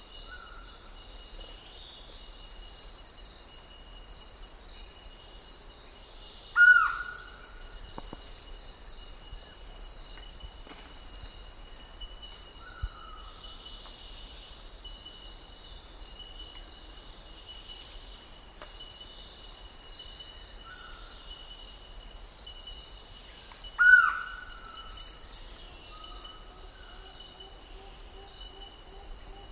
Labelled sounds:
Sao Tome Shorttail (Motacilla bocagii)
- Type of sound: song
- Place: Monte Carmo, Sao Tome
- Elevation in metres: 300
- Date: 2016-08-12 17:00
- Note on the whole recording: Altitude and location are approximate